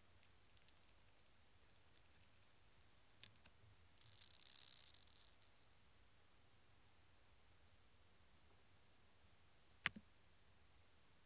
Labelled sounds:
Stripe-winged Grasshopper (Stenobothrus lineatus)